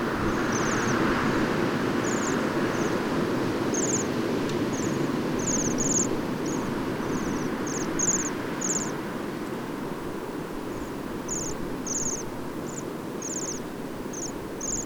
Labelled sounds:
Bohemian Waxwing (Bombycilla garrulus)
- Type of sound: call